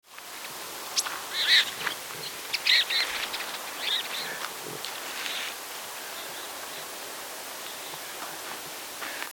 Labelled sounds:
Rock Sparrow (Petronia petronia)
- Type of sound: call
- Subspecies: exigua
- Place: Zemi Valley, Cappadocia, Turkey
- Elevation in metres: 1100
- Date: 2007-04-26 16:00